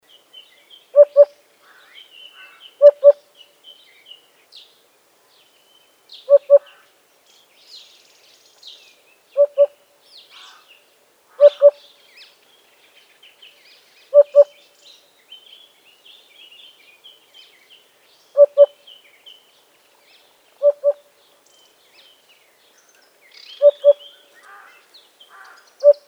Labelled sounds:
African Hoopoe (Upupa africana)
- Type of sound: song
- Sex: male
- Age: adult
- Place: Goinha, Gorongosa, Sofala Province, Mozambique
- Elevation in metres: 20
- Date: 1964-12-17 11:00